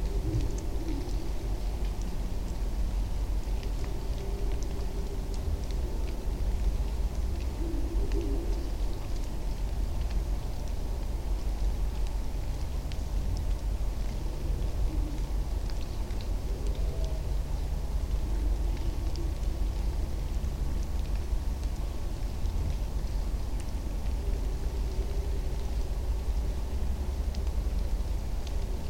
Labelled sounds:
Ural Owl (Strix uralensis)
- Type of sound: song